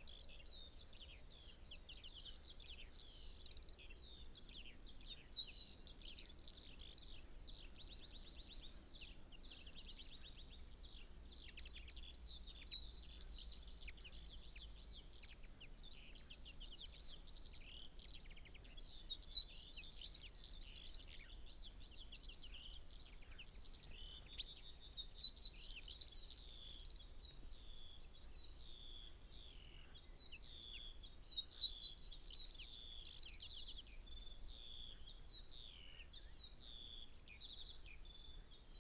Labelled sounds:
Corn Bunting (Emberiza calandra)
- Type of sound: song